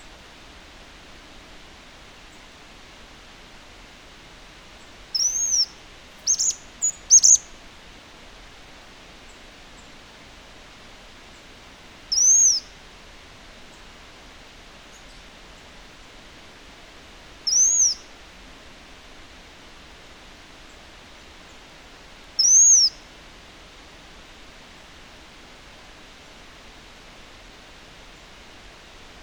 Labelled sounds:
Slaty-backed Chat-Tyrant (Ochthoeca cinnamomeiventris)
- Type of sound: song